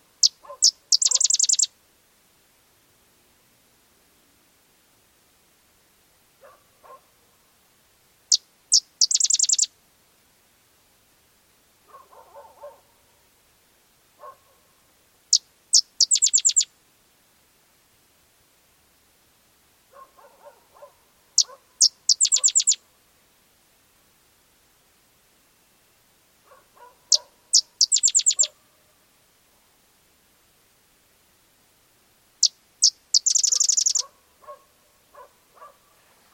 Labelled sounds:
Sedge Wren (Cistothorus stellaris)
- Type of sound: song